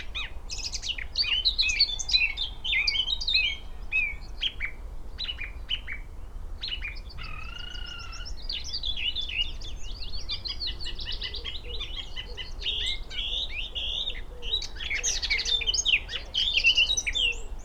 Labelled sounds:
Eurasian Blackcap (Sylvia atricapilla)
- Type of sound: song